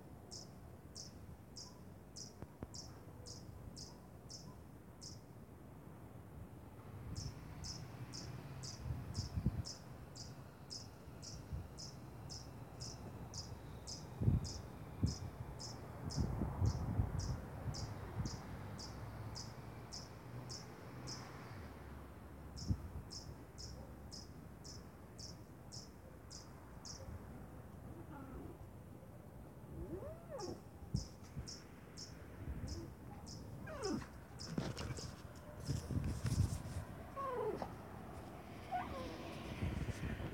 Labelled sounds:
Sparkling Violetear (Colibri coruscans)
- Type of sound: song